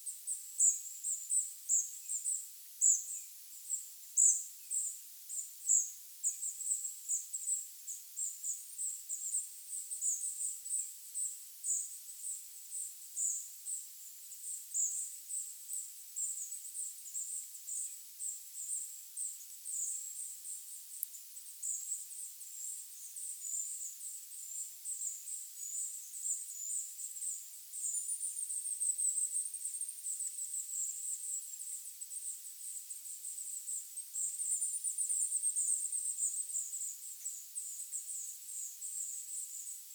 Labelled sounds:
Common Firecrest (Regulus ignicapilla)
- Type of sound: begging call